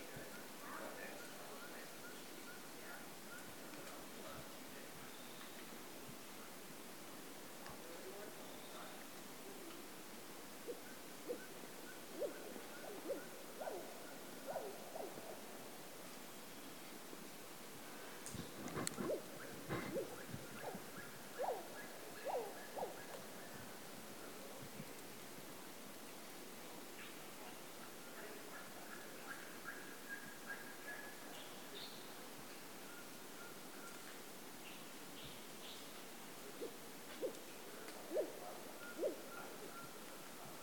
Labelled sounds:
Mottled Owl (Strix virgata)
- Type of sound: song